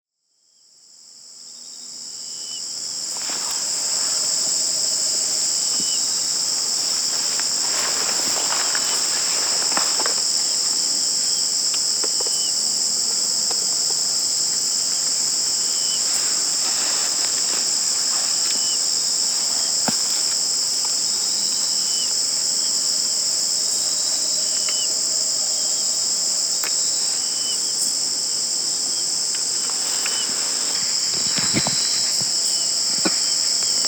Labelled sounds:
Middle American Screech Owl (Megascops guatemalae)
- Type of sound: song
- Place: La Esmeralda, Santa María Chimalapa, Oaxaca, Mexico
- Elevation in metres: 100
- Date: 2022-11-24 6:03